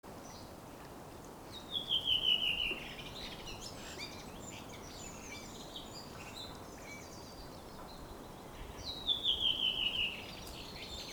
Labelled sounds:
Redwing (Turdus iliacus)
- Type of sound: song
- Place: Viktoriya, gorod Cheboksary, Chuvashia, Russian Federation
- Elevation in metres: 120
- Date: 2020-05-02 10:00